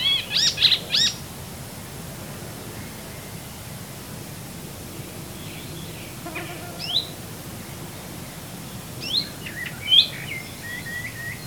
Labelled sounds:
Icterine Warbler (Hippolais icterina)
- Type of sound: song